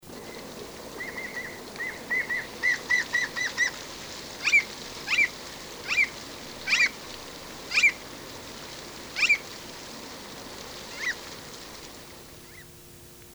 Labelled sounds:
Andean Flicker (Colaptes rupicola)
- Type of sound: call
- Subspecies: puna
- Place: Pasco: Pampa Pucacocha, Peru
- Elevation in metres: 4500
- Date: 1983-11-12